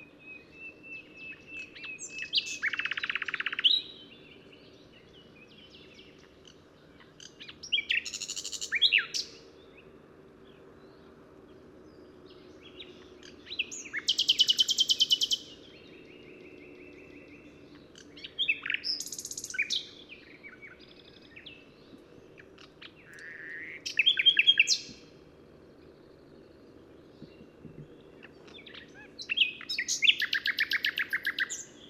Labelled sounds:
Common Nightingale (Luscinia megarhynchos)
- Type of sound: song